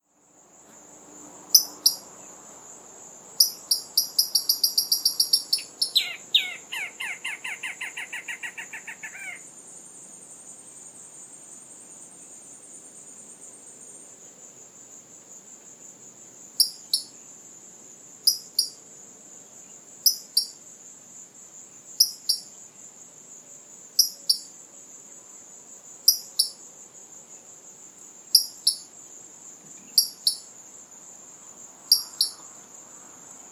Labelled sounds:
Green Malkoha (Ceuthmochares australis)
- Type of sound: call, song
- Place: Karancha gate, Arabuko Sokoke Forest, Kilifi County, Kenya
- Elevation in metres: 30
- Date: 2017-08-27 08:40
- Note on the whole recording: Bird responded to playback from thick tangled vegetation, c. 3m, flew across track into thick cover. Recording amplified and filtered to reduce background traffic noise, using Audacity. iPhone 5S